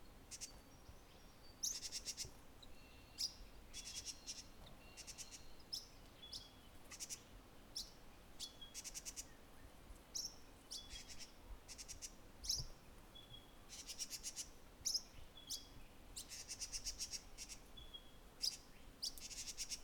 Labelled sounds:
Rockwarbler (Origma solitaria)
- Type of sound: call